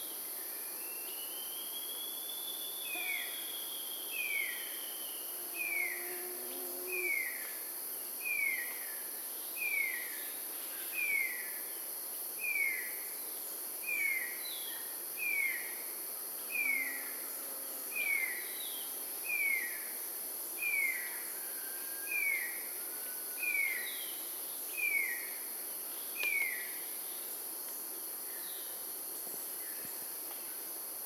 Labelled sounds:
Slaty-capped Shrike-Vireo (Vireolanius leucotis)
- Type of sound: song